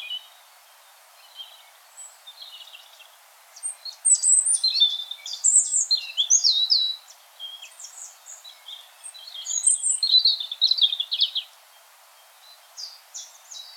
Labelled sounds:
European Robin (Erithacus rubecula)
- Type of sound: song